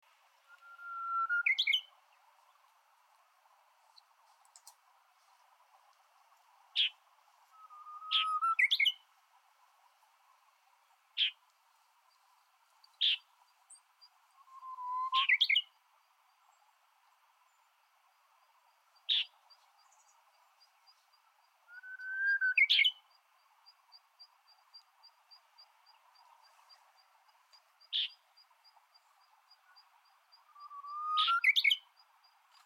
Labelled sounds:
Manchurian Bush Warbler (Horornis canturians)
- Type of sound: song
- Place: Cape Nanhui, China
- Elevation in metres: 0
- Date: 2021-05-09 07:08